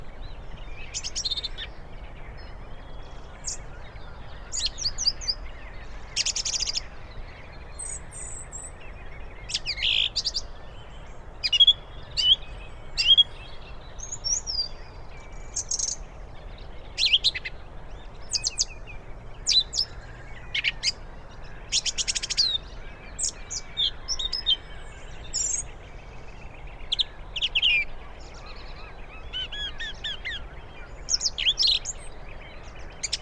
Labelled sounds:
Song Thrush (Turdus philomelos)
- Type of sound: song
- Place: Rossleague, Cork, County Cork, Ireland
- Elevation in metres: 10
- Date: 2021-12-26 09:00